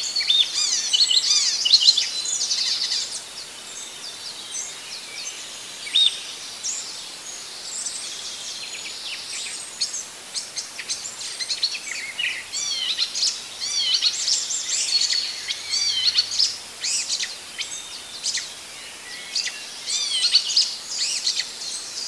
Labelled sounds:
Icterine Warbler (Hippolais icterina)